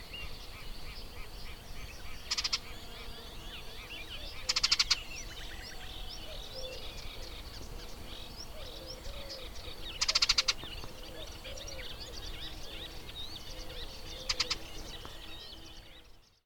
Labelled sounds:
Melodious Warbler (Hippolais polyglotta)
- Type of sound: call
- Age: adult
- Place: Arrondissement de Châtellerault (near Saires), Vienne, Nouvelle-Aquitaine, France
- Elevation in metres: 80
- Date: 2021-05-18 10:00